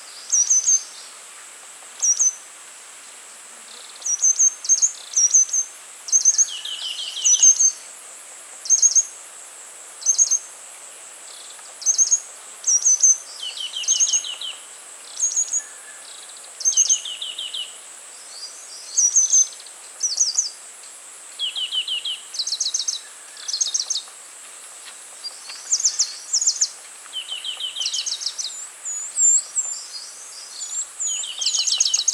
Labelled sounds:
Fire-capped Tit (Cephalopyrus flammiceps)